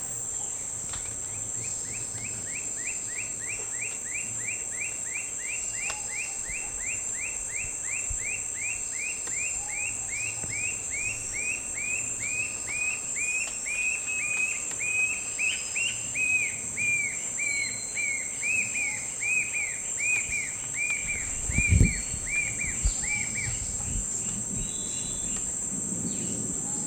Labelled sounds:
Black-breasted Puffbird (Notharchus pectoralis)
- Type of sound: song
- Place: Tutunendo, Quibdó, Chocó, Colombia
- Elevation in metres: 90
- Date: 2018-05-02 09:00